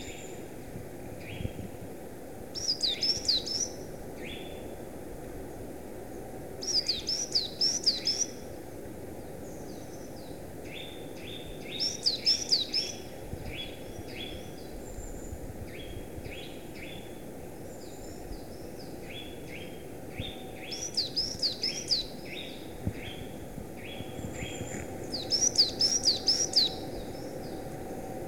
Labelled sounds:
Coal Tit (Periparus ater)
- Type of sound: song